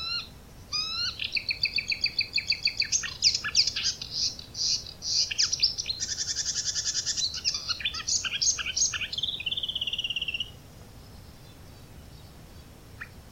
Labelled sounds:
Marsh Warbler (Acrocephalus palustris)
- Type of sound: song